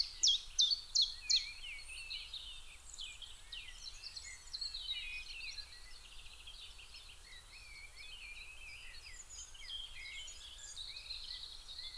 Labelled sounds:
Common Chiffchaff (Phylloscopus collybita)
- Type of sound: song